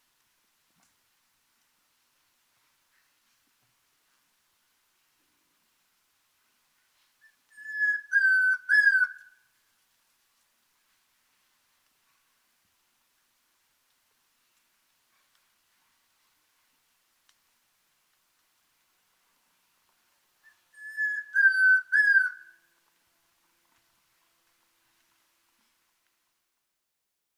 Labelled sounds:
Chestnut-crowned Antpitta (Grallaria ruficapilla)